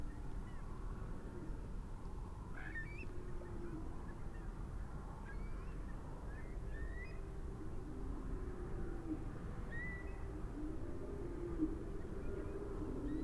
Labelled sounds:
Eurasian Curlew (Numenius arquata)
- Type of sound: call, flight call
- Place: Budle Bay, Northumberland, England, United Kingdom
- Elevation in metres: 0
- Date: 2019-11-02 07:23